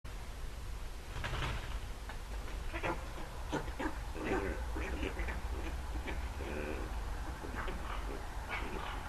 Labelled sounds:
Northern Bald Ibis (Geronticus eremita)
- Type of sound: call
- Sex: female, male
- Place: frontera, cádiz, andalucía, Spain
- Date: 2017-03-01